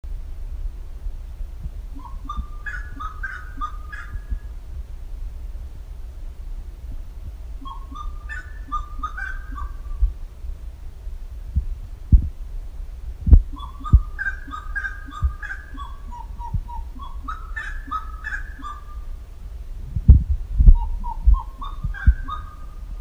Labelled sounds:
Grey-cowled Wood Rail (Aramides cajaneus)
- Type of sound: song
- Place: University of Georgia, Costa Rica
- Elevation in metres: 1100
- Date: 2017-10-01 09:30